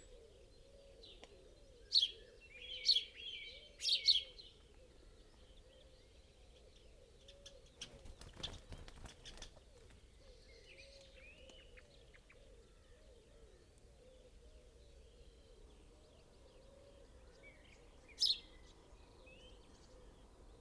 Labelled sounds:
House Sparrow (Passer domesticus)
- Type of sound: call